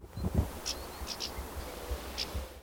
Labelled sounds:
Sand Martin (Riparia riparia)
- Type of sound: call
- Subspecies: riparia
- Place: Stenkumla, Gotland, Gotlands län, Sweden
- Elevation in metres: 70
- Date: 2013-06-18 11:30